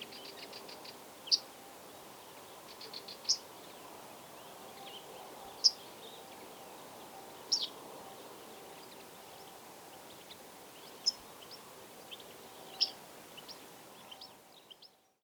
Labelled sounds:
Corn Bunting (Emberiza calandra)
- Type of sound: call